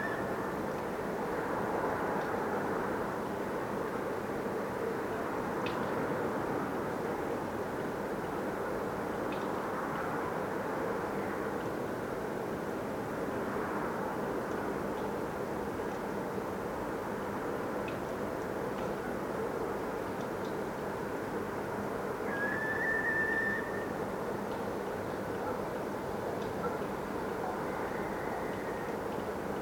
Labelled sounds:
Western Barn Owl (Tyto alba)
- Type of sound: nocturnal flight call